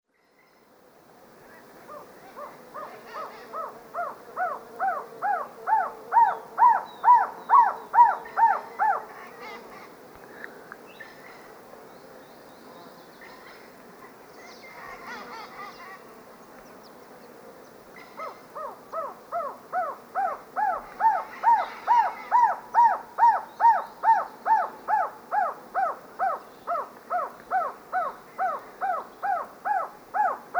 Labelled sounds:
Ecuadorian Trogon (Trogon mesurus)
- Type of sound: song
- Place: Loja: Celica-El Empalme road, Ecuador
- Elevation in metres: 900